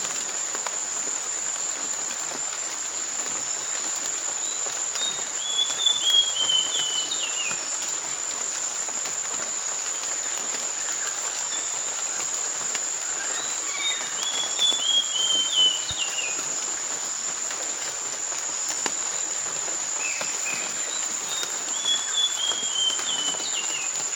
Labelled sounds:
Blue-black Grosbeak (Cyanoloxia cyanoides)
- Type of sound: song